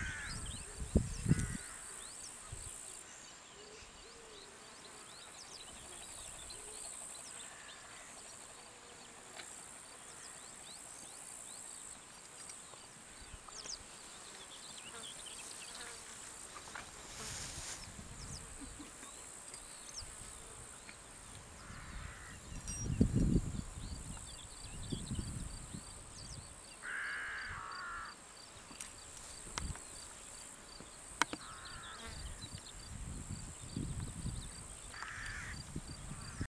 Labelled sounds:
Rook (Corvus frugilegus)